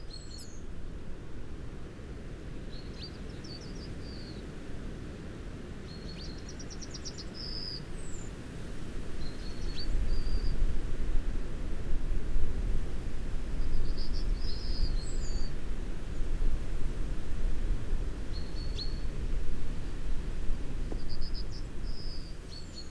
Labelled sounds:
Yellowhammer (Emberiza citrinella)
- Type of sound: song